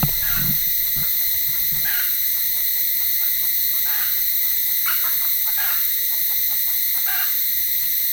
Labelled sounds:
Red Junglefowl (Gallus gallus)
- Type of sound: alarm call
- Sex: female
- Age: adult
- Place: Lowlipag, Vanuatu
- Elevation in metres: 320
- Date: 2020-10-24 8:00